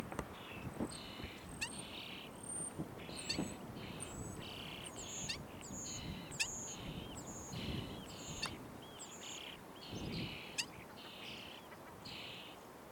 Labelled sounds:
Common Starling (Sturnus vulgaris)
- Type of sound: begging call, call, song
- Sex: male
- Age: adult, juvenile
- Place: Arrondissement de Brest (near Ouessant), Finistère, Bretagne, France
- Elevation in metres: 20
- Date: 2023-05-20 17:50